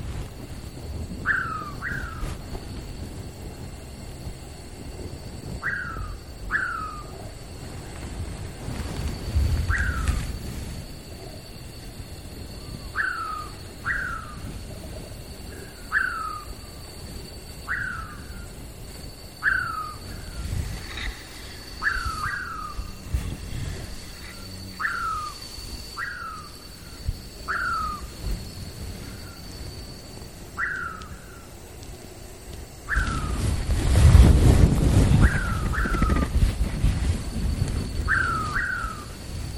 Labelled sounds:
Ocellated Poorwill (Nyctiphrynus ocellatus)
- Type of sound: song